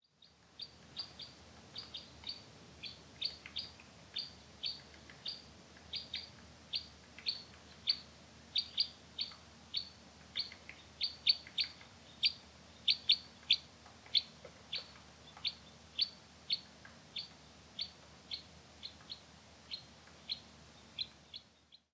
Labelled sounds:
Red Crossbill (Loxia curvirostra)
- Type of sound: flight call
- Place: Vindeln, Vindeln Municipality, Västerbottens län, Sweden
- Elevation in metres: 170
- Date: 2024-02-19 14:00